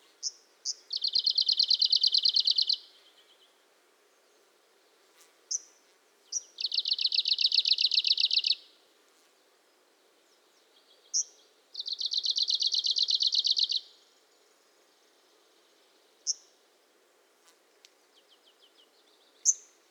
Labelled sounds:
Arctic Warbler (Phylloscopus borealis)